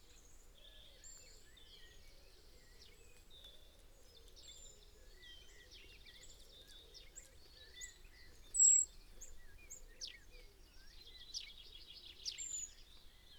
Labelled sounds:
Eurasian Treecreeper (Certhia familiaris)
- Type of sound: call